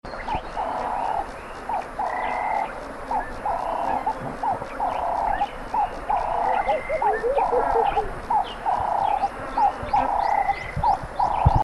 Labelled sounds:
Ring-necked Dove (Streptopelia capicola)
- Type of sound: song
- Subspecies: tropica
- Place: Kruger NP, South Africa
- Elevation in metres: 300
- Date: 2009-12-24 9:31